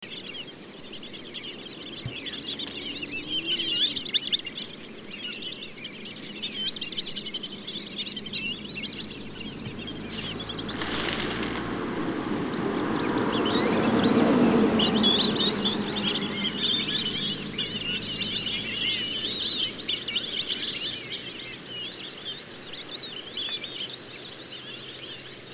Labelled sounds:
Black-bellied Whistling Duck (Dendrocygna autumnalis)
- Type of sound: flight call
- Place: Munoz, Apure, Venezuela
- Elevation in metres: 80
- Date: 2009-02-25 11:00
- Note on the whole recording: a groupe